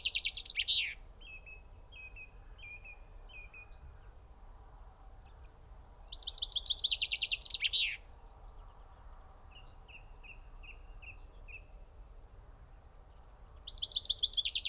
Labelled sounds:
Common Chaffinch (Fringilla coelebs)
- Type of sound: song